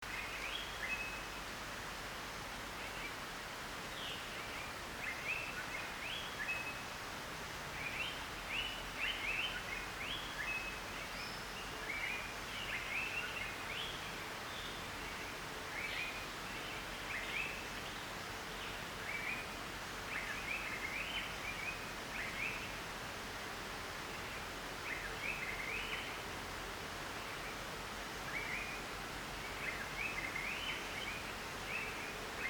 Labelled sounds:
Yellow-browed Bulbul (Acritillas indica)
- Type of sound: song
- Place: Meethirigala Forest Reserve, Sri Lanka
- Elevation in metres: 110
- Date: 2013-10-27 14:30
- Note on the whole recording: Habitat : Semi-evergreen Forest